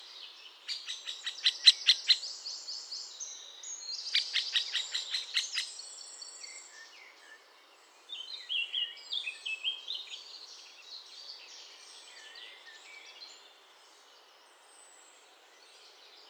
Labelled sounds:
Middle Spotted Woodpecker (Dendrocoptes medius)
- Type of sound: alarm call, call
- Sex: female, male
- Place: Les Bréviaires, Yvelines, Île-de-France, France
- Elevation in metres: 170
- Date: 2019-05-31 06:00